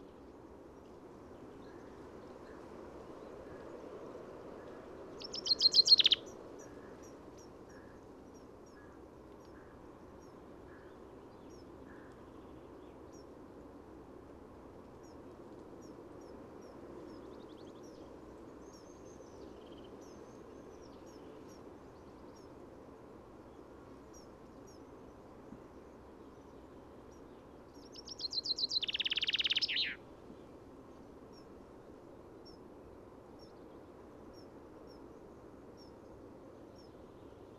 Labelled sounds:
Common Chaffinch (Fringilla coelebs)